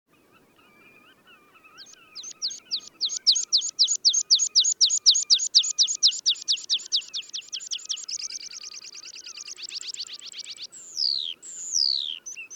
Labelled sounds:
Meadow Pipit (Anthus pratensis)
- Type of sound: song
- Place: Selfoss, Iceland
- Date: 2011-06-04 05:58